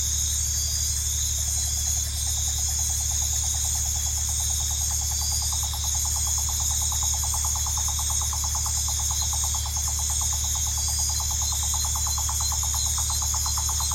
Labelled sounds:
Swamp Nightjar (Caprimulgus natalensis)
- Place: Bakoumba, Lekoko, Haut-Ogooue, Gabon
- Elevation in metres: 600
- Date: 2021-09-15 19:14
- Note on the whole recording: In a savannah hill